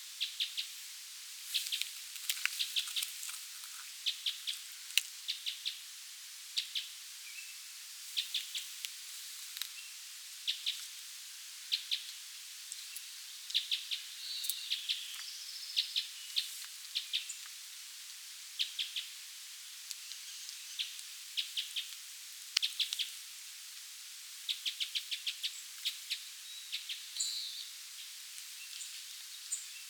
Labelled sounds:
Cassia Crossbill (Loxia sinesciuris)
- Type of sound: call
- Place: Silverthorne, Summit County, Colorado, United States
- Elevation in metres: 2900
- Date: 2023-07-21 09:00